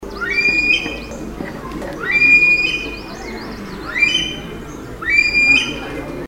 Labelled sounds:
Himalayan Monal (Lophophorus impejanus)
- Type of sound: call
- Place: Tungnath, Chamoli, Uttarakhand, India
- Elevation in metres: 3500
- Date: 2013-05-24 09:00
- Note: very beautiful bird